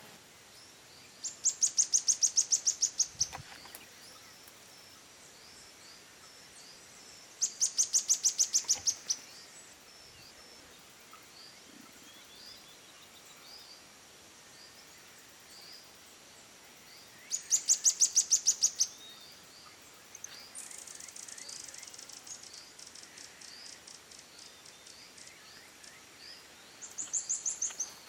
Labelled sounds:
Streaked Xenops (Xenops rutilans)
- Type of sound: call
- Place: Porto Franco, Maranhão Ecopousada Brasil, Brazil
- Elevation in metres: 280
- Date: 2022-12-01 7:30